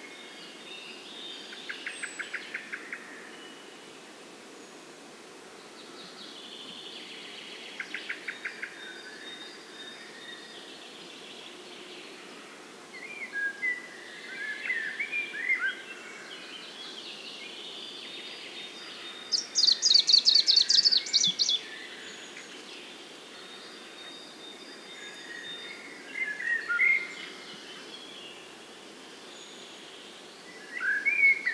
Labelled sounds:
Greenish Warbler (Phylloscopus trochiloides)
- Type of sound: song